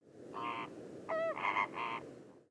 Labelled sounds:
Greater Flamingo (Phoenicopterus roseus)
- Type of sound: call
- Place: Kuş cenneti kuş gözlem kulesi, Silifke, Mersin, Turkey
- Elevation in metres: 0
- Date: 2020-12-20 14:05